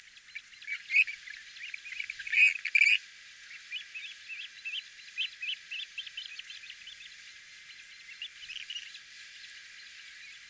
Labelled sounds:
Western Grebe (Aechmophorus occidentalis)
- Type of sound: begging call, song
- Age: juvenile
- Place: Quill Lakes, Road 640, SK, Canada
- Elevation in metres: 500
- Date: 2015-08-02 13:15
- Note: Recorded with Sennheiser ME66 /K6 and Olympus LS-14. Same group of individuals as XC292675 and XC292677. Modifications: Removed frequency band 0-1700 Hz